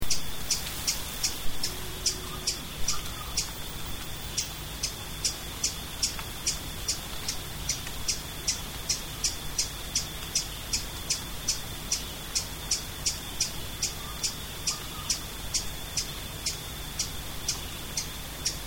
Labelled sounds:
White-throated Hummingbird (Leucochloris albicollis)
- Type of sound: call
- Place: Parque Estadual Intervales, SP, Brazil
- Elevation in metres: 830
- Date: 2005-12-11 8:10